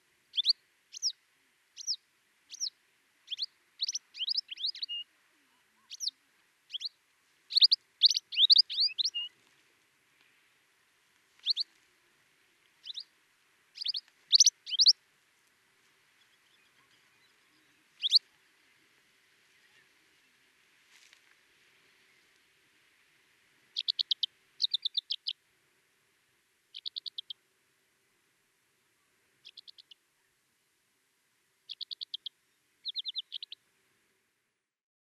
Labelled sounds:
Blanford's Lark (Calandrella blanfordi)
- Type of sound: song